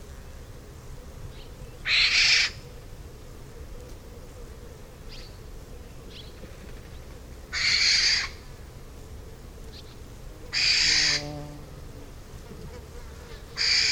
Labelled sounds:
Eurasian Golden Oriole (Oriolus oriolus)
- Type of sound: call